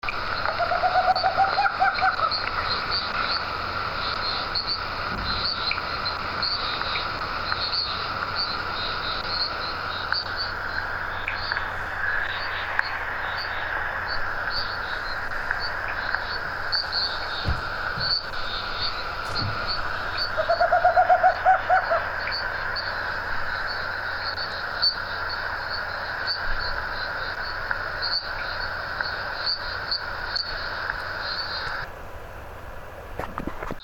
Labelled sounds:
Koepcke's Screech Owl (Megascops koepckeae)
- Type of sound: song
- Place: Loja, Ecuador
- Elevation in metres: 2200
- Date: 2009-01-05 20:00
- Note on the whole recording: Recording made by Eduardo Tapia at the Hacienda El Madrigal which is located at 15 minutes from the city of Loja. With Eduardo Tapia and Pablo Andrade definely we had doubts about this recording, since for Ecuador was registered just Megascops roboratus and comparing its song they were diffrent